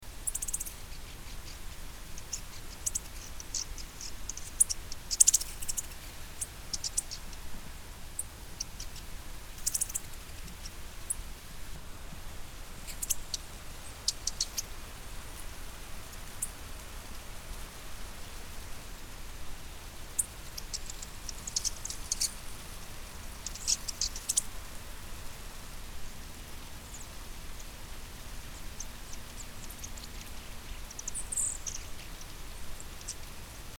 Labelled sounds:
Three-striped Hemispingus (Microspingus trifasciatus)
- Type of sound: call
- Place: Carrizales, Abra Malaga Area, Cusco, Peru
- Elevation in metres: 3500
- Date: 2011-03-24 08:35
- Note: natural vocalization; multiple call types from a pair of birds that were part of a large flock (though here in a bush removed from the rest of the flock). Heavy water noise in the background